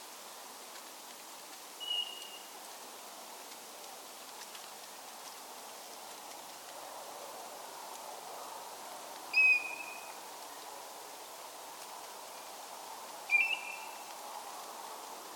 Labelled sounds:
European Golden Plover (Pluvialis apricaria)
- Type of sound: call, flight call, nocturnal flight call
- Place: Hov, Uppsala, Uppsala län, Sweden
- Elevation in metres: 30
- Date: 2022-05-09 23:50